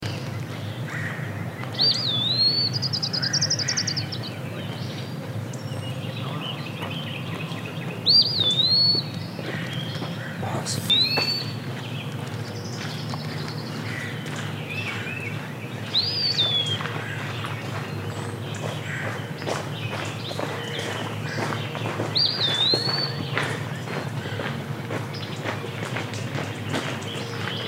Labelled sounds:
Eastern Wood Pewee (Contopus virens)
- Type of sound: song
- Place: Konza Prairie Nature Preserve, Riley County, Kansas, United States
- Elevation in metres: 320
- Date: 2017-05-12 07:07
- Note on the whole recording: Extended cut of natural song from bird in tall trees by McDowell Creek. Walkers/runners on gravel trail in early portion of cut. Signal amplified several dB